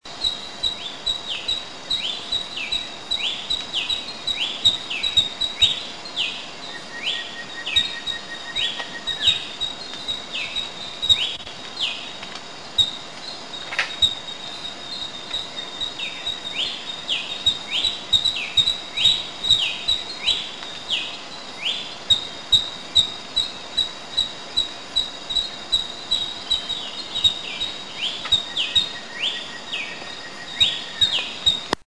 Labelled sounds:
Red-capped Cardinal (Paroaria gularis)
- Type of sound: dawn song
- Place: Maraã, State of Amazonas, Brazil
- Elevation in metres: 40
- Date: 2004-02-24 05:30
- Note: canopy, in a bamboo thicket forest